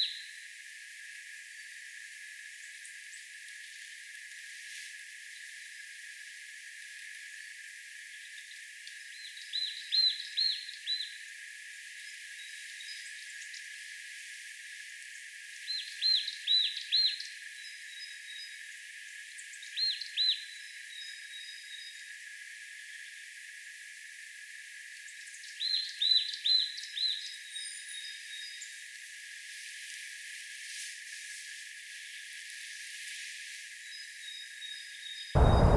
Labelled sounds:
Marsh Tit (Poecile palustris)
- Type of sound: song